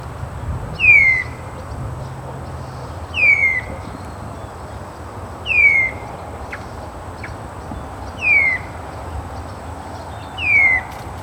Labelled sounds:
Rufous-backed Thrush (Turdus rufopalliatus)
- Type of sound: alarm call
- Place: Parque Estatal Cerro Punhuato, Mexico
- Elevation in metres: 2200
- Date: 2012-08-15 13:00
- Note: Subtropical shrubland/Eucalyptus plantation. Adult with a fledgling